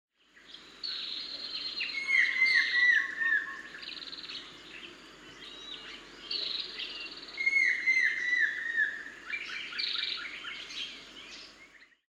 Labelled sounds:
Stork-billed Kingfisher (Pelargopsis capensis)
- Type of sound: song
- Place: Kuala Selangor, Selangor, Malaysia
- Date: 2014-06-08 11:00